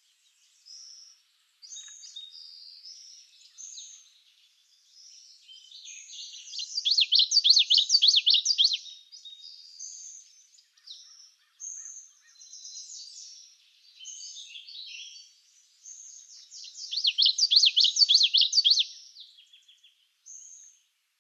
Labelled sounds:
Common Yellowthroat (Geothlypis trichas)
- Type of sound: song